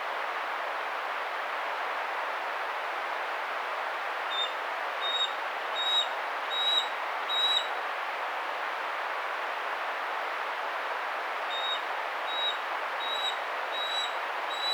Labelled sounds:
Harris's Hawk (Parabuteo unicinctus)